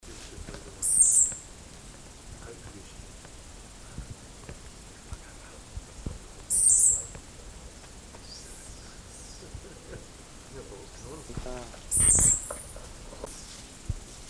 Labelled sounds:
Uniform Finch (Haplospiza unicolor)
- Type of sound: song
- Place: Boraceia Biological Station, SP state, Brazil
- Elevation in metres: 850